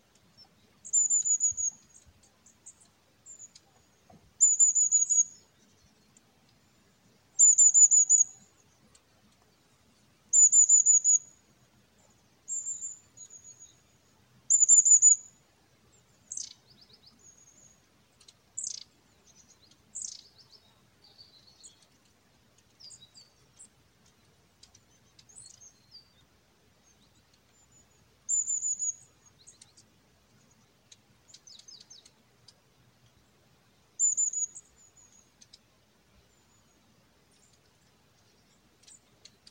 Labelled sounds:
Long-tailed Tit (Aegithalos caudatus)
- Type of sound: call